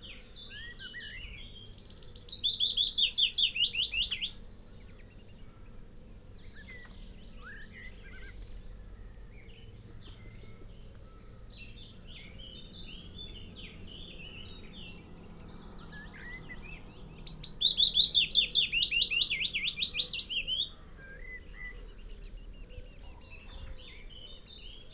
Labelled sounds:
Willow Warbler (Phylloscopus trochilus)
- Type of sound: song